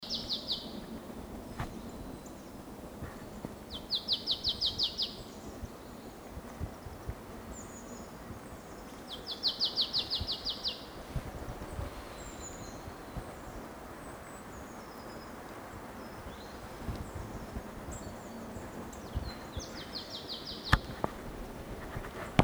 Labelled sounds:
Marsh Tit (Poecile palustris)
- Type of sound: song
- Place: Vlodrop, Roerdalen, Limburg, Netherlands
- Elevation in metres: 70
- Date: 2020-01-16 10:17